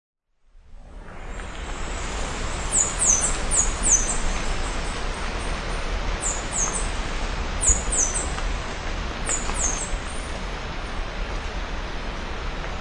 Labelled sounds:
Olive Finch (Arremon castaneiceps)
- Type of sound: song
- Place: Altaquer, RN Rio Nambi, Narino, Colombia
- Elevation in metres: 1400
- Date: 2006-12-28